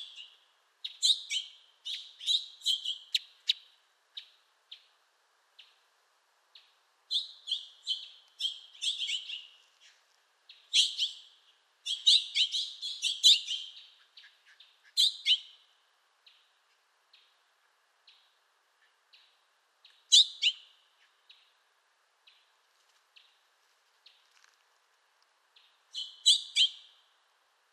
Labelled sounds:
Mexican Jay (Aphelocoma wollweberi)
- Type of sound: call